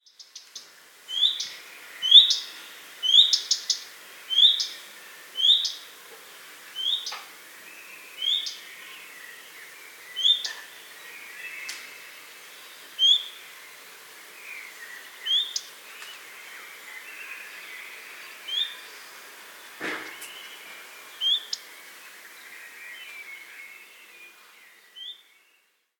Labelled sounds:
Common Redstart (Phoenicurus phoenicurus)
- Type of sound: call
- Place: Avesa, Verona, Veneto, Italy
- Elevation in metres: 100
- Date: 2019-04-05 20:30